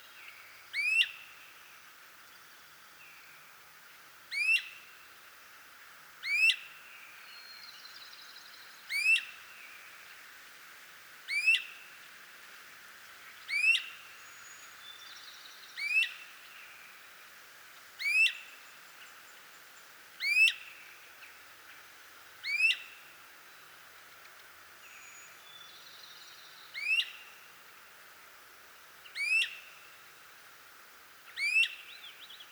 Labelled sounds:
Great Crested Flycatcher (Myiarchus crinitus)
- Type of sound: call